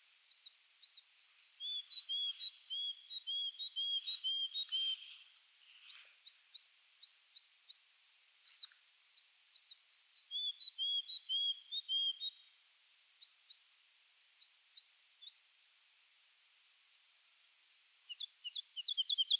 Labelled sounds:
Woodlark (Lullula arborea)